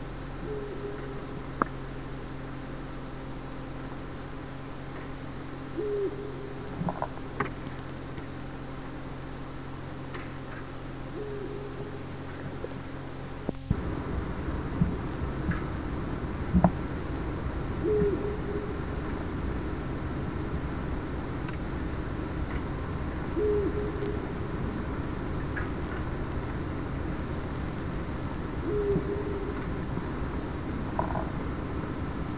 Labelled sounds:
Eurasian Eagle-Owl (Bubo bubo)
- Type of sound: song
- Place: Stockholm, Stockholm, Stockholm County, Sweden
- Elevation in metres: 10
- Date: 1997-03-30 03:00